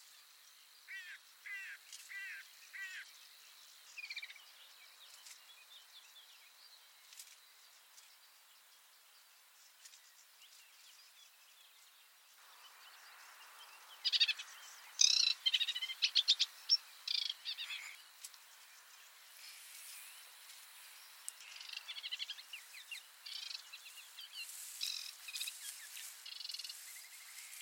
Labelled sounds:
Aquatic Warbler (Acrocephalus paludicola)
- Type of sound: song